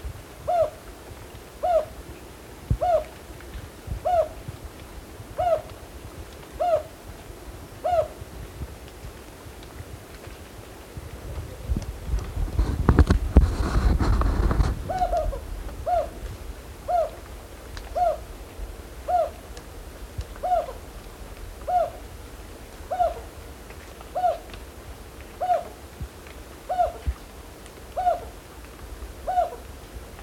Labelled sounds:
Jocotoco Antpitta (Grallaria ridgelyi)